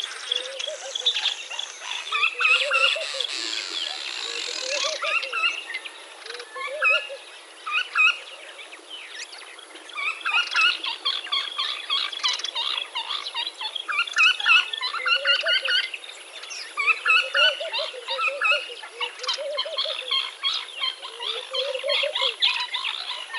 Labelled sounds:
Red-throated Wryneck (Jynx ruficollis)
- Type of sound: call, fowl
- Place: City of Matlosana (near Hartbeesfontein), Southern DC, North West, South Africa
- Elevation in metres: 1500
- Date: 2021-01-08 08:00